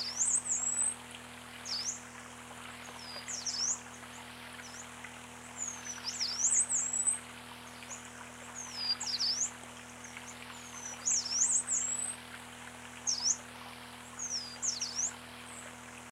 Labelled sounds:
Yellow-browed Warbler (Phylloscopus inornatus)